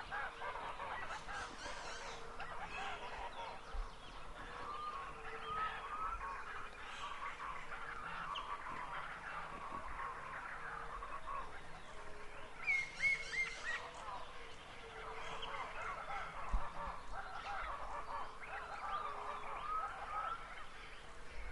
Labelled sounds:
Cream-colored Woodpecker (Celeus flavus)
- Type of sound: song